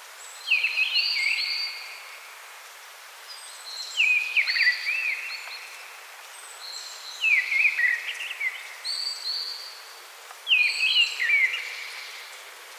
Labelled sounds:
Mistle Thrush (Turdus viscivorus)
- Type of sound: song